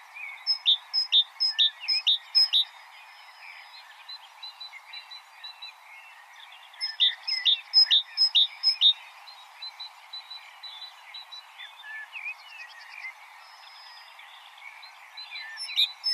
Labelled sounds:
Great Tit (Parus major)
- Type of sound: song